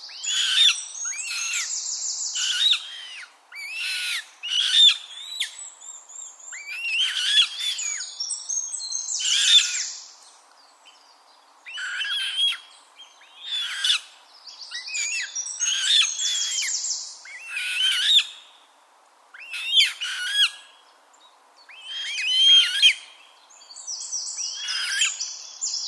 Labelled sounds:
Eurasian Coot (Fulica atra)
- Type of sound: begging call